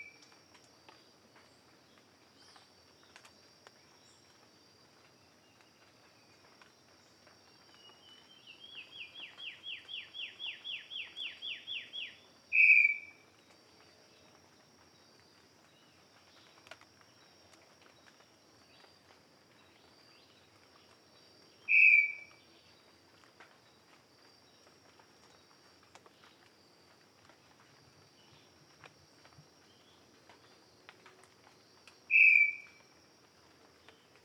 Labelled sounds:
Brown Tinamou (Crypturellus obsoletus)
- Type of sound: call